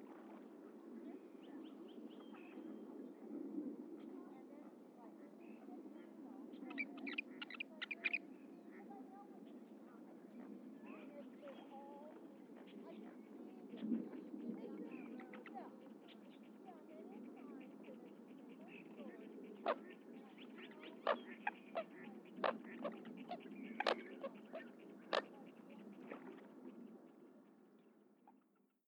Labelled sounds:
Western Grebe (Aechmophorus occidentalis)